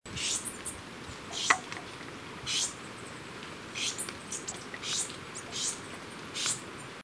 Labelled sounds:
Grey-hooded Bush Tanager (Cnemoscopus rubrirostris)
- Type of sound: begging call
- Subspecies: rubrirostris
- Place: Loja: Cajanuma, Ecuador
- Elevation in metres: 2900
- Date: 1991-02-02 09:20